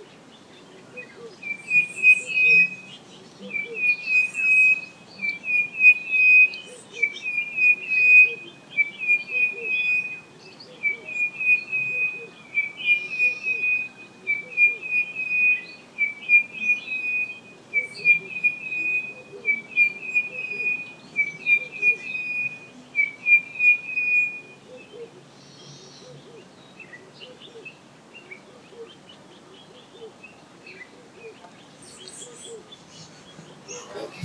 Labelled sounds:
Orange-breasted Bushshrike (Chlorophoneus sulfureopectus)
- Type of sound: song